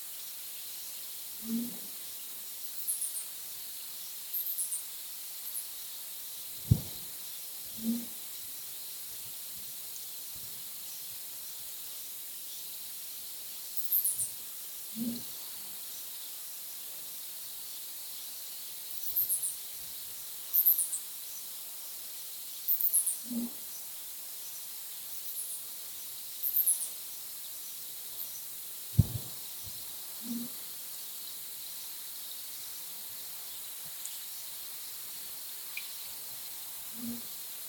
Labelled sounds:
Pel's Fishing Owl (Scotopelia peli)
- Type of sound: song